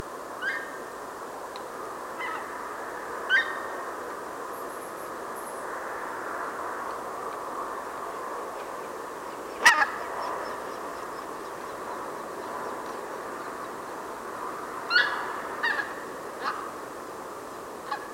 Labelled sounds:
Greater White-fronted Goose (Anser albifrons)
- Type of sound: flight call
- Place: Maarn, Utrechtse Heuvelrug, Utrecht, Netherlands
- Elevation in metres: 10
- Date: 2018-01-08 02:00